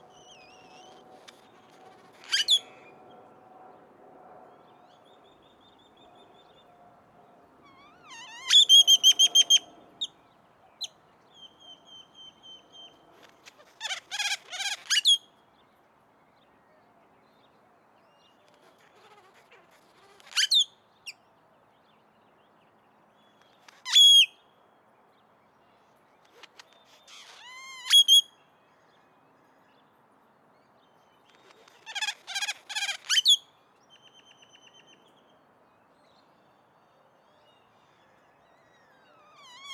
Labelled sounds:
Great-tailed Grackle (Quiscalus mexicanus)